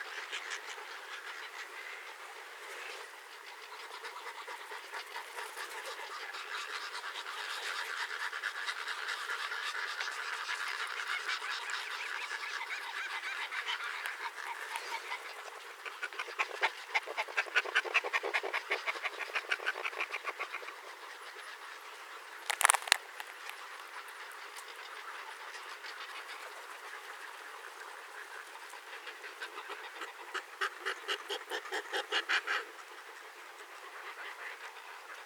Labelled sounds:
Antarctic Petrel (Thalassoica antarctica)